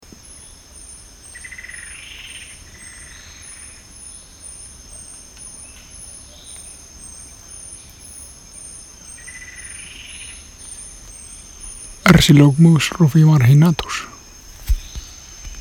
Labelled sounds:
Rusty-winged Antwren (Herpsilochmus frater)
- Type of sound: song
- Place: Carepa, Antioquia-Finca la Alborada, Colombia
- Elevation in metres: 850
- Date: 2018-02-06 11:00